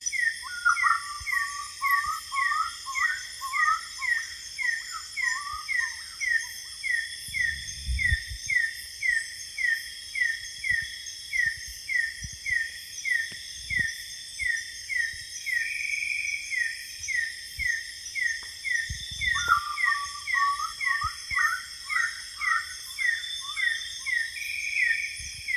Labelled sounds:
Oriental Bay Owl (Phodilus badius)
- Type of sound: song
- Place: Way Kambas NP, Lampung, Sumatra, Indonesia
- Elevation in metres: 50
- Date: 2009-09-12